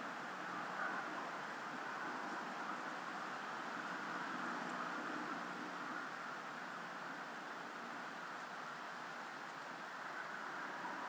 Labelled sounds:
Common Blackbird (Turdus merula)